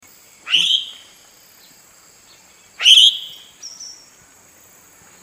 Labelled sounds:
Golden Myna (Mino anais)
- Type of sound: call
- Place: Sorong, Indonesia
- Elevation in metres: 150
- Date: 2009-08-06